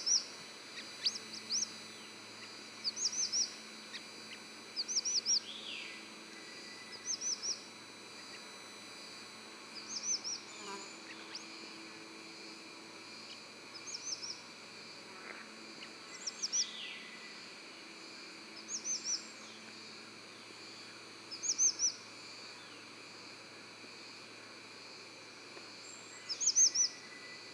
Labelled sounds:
Grey-chinned Minivet (Pericrocotus solaris)
- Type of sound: call